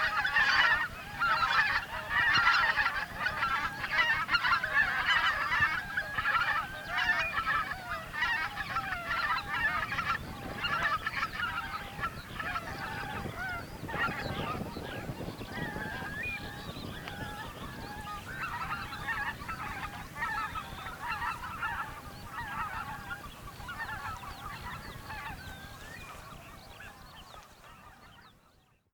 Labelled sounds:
Greater White-fronted Goose (Anser albifrons)